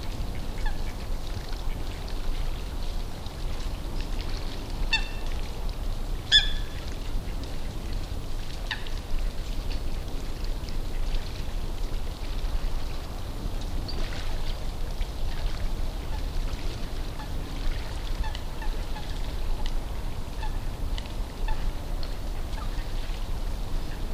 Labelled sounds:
Eurasian Coot (Fulica atra)
- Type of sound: call